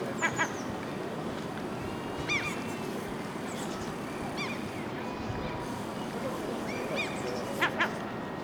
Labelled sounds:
Lesser Black-backed Gull (Larus fuscus)
- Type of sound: alarm call
- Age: adult
- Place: Aura, Turku, Varsinais-Suomi, Finland
- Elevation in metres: 10
- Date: 2023-05-14 13:22